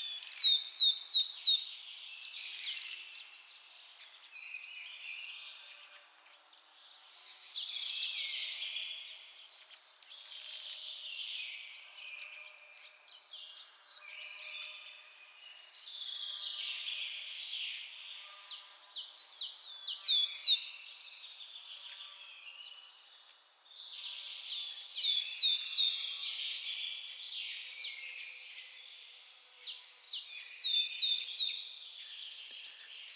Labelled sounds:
Willow Tit (Poecile montanus)
- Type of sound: song